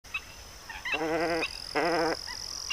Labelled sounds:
Glossy Ibis (Plegadis falcinellus)
- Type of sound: flight call
- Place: brazo del este, sevilla, andalucía, Spain
- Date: 2016-03-29